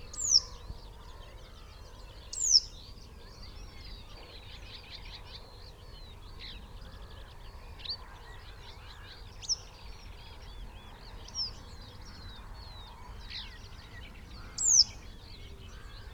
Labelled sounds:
Western Yellow Wagtail (Motacilla flava)
- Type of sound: call